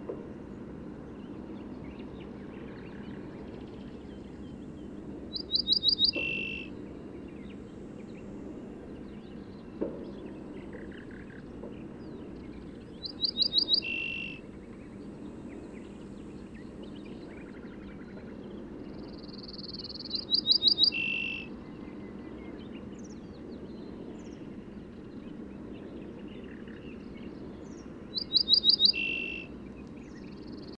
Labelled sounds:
Ortolan Bunting (Emberiza hortulana)
- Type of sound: song